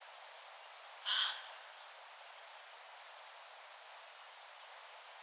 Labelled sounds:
Eurasian Jay (Garrulus glandarius)
- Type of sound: call
- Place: Stadtwald Augsburg, WEST OF LANGES GERÄUMT, Germany
- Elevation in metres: 500
- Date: 2015-06-03 17:30